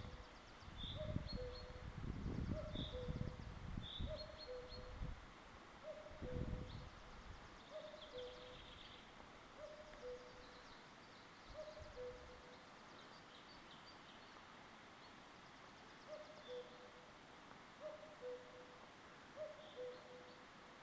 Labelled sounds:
Marsh Tit (Poecile palustris)
- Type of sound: song